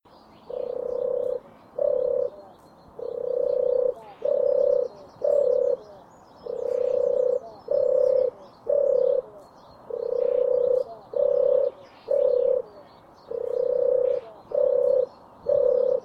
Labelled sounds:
European Turtle Dove (Streptopelia turtur)
- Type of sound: song
- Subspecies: turtur
- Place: Plouhinec, France
- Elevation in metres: 1
- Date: 2012-07-20 8:20